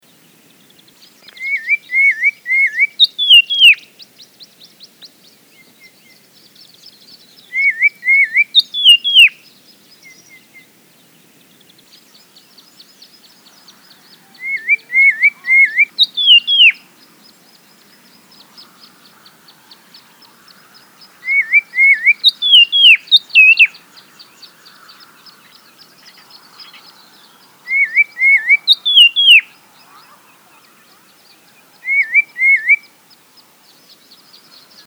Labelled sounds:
Grey Tit (Melaniparus afer)
- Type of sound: song
- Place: West Coast National Park, West Coast DC, Western Cape, South Africa
- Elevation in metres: 50
- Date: 2017-08-11 11:30
- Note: One of a pair flying in in response to brief playback, landing atop a nearby shrub, and starting to sing